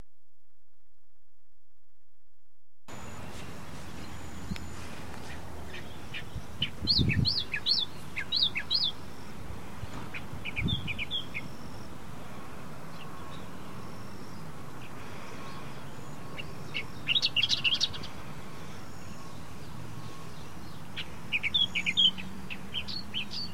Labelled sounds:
Australian Reed Warbler (Acrocephalus australis)
- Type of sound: song
- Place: Shepparton, Victoria, Australia
- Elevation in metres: 120
- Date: 2012-12-07 08:00
- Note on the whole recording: 1 male ? continually calling, or just happily singing away in early morning sunshine at Victoria Park Lake in town centre